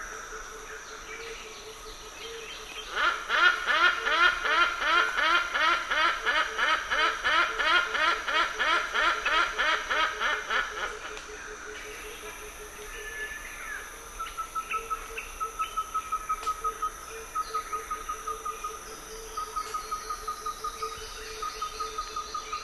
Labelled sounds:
Black-and-white-casqued Hornbill (Bycanistes subcylindricus)
- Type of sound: call